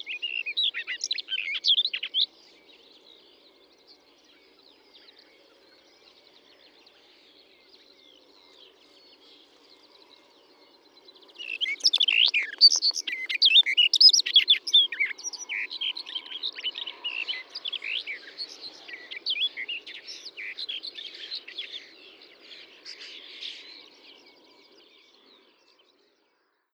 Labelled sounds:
Barred Warbler (Curruca nisoria)